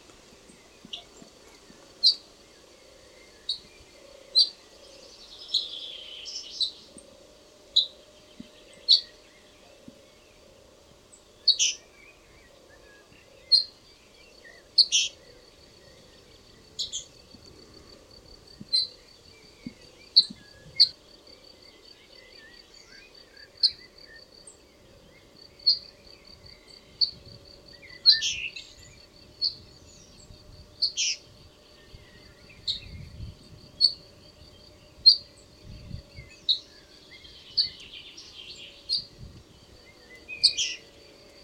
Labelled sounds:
Ortolan Bunting (Emberiza hortulana)
- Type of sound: call